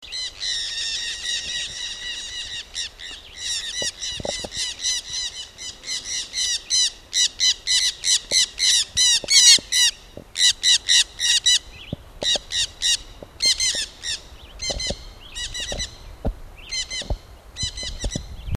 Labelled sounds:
Jandaya Parakeet (Aratinga jandaya)
- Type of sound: call
- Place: São Bento do Tocantins, Tocantins, Brazil
- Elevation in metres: 170
- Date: 2008-11-18 17:15